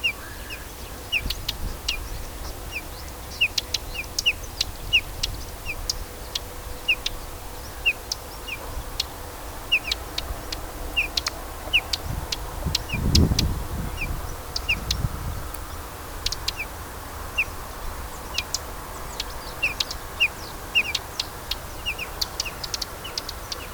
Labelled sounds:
Whinchat (Saxicola rubetra)